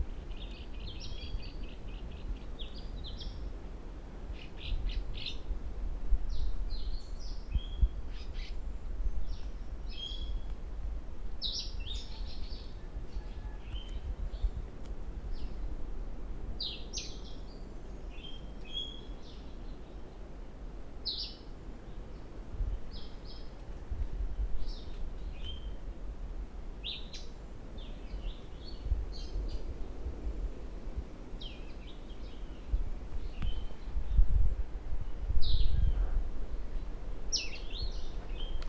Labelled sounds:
Micronesian Myzomela (Myzomela rubratra)